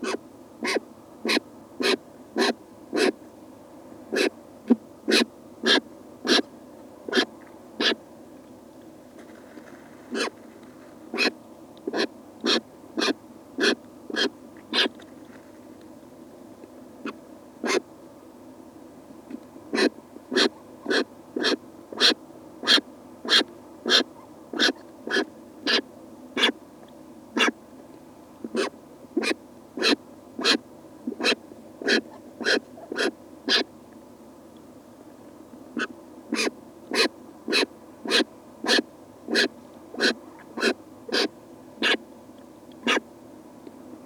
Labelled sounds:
Snow Petrel (Pagodroma nivea)
- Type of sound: call